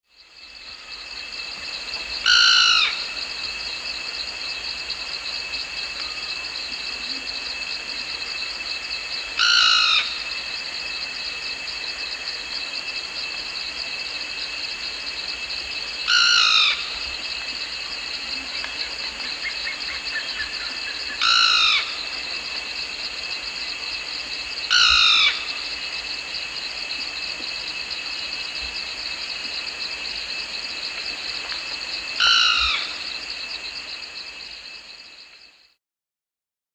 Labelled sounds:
Himalayaskjeggfugl (Megalaima virens)
- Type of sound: alarm call
- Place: Doi Chiang Dao, Thailand
- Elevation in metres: 500